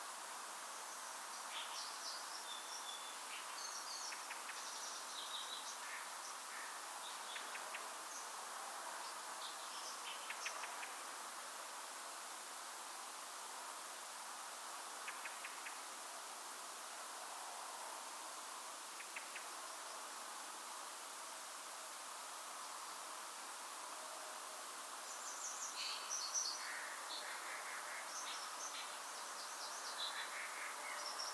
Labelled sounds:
White-throated Dipper (Cinclus cinclus)
- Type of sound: song
- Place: Irdning (near Bleiberg), Liezen, Steiermark, Austria
- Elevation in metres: 650
- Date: 2022-03-06 08:00